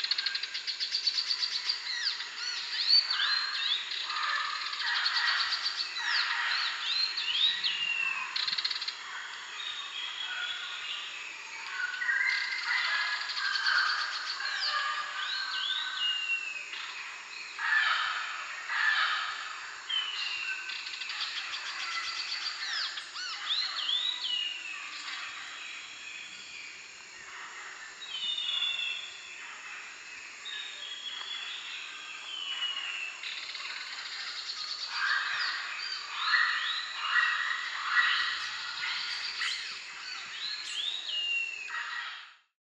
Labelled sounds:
Collared Gnatwren (Microbates collaris)
- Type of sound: chatter